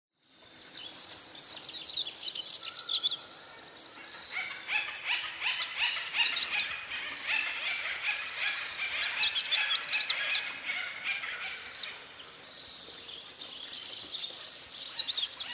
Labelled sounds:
American Yellow Warbler (Setophaga aestiva)
- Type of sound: song
- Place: Mount Laguna, Agua Dulce Creek, San Diego County, California, United States
- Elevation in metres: 1700
- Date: 2021-05-10 07:41
- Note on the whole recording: plastic song of migrant